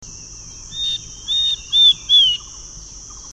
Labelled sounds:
Black-winged Cuckooshrike (Lalage melaschistos)
- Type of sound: song
- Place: Shillong, Meghalaya, India
- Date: 2006-03-06